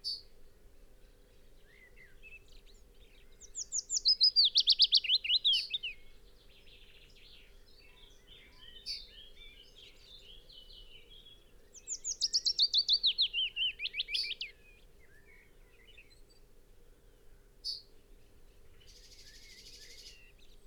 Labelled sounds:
Willow Warbler (Phylloscopus trochilus)
- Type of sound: song